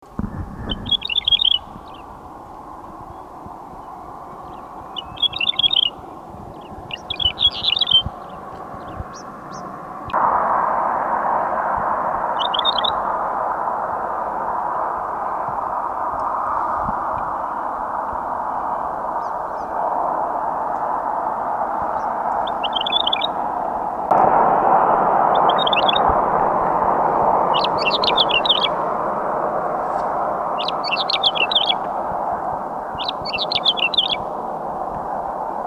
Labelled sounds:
Large-billed Lark (Galerida magnirostris)
- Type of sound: call
- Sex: male
- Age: adult
- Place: Zuurfontein, Jagersfontein rd, Bloemfontein, Free State, South Africa
- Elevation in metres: 1400
- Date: 2021-08-21 08:00